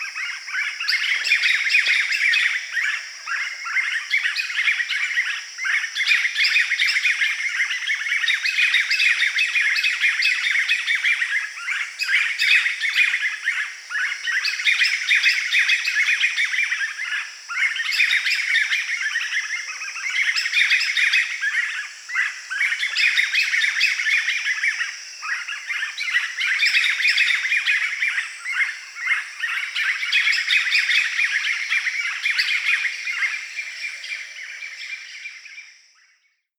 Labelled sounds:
White-fronted Nunbird (Monasa morphoeus)
- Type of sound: song
- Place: Sani Lodge, Sucumbíos, Ecuador
- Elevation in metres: 240
- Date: 2019-05-09 07:00